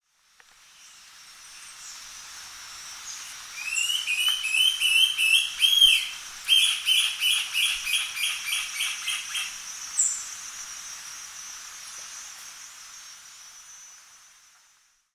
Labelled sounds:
Buff-bellied Puffbird (Notharchus swainsoni)
- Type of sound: song
- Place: Botuverá, Santa Catarina, Brazil
- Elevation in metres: 650
- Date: 2018-04-07 10:00